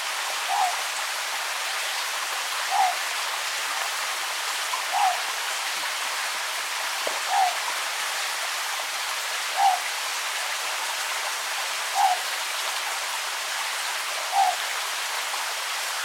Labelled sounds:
Long-whiskered Owlet (Xenoglaux loweryi)
- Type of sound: song